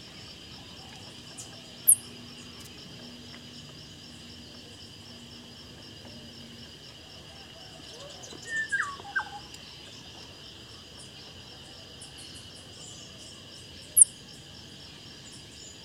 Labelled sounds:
Yellow-tufted Dacnis (Dacnis egregia)